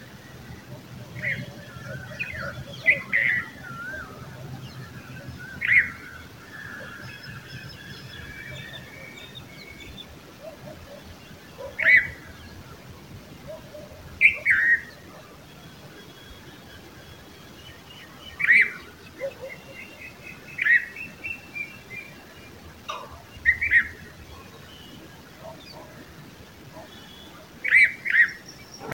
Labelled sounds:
Red-vented Bulbul (Pycnonotus cafer)